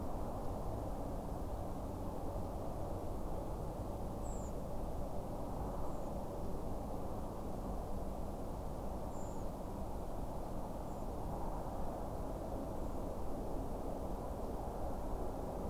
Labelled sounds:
Redwing (Turdus iliacus)
- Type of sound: nocturnal flight call
- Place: Great Britain (near Huddersfield), West Yorkshire, England, United Kingdom
- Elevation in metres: 150
- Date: 2021-03-04 02:30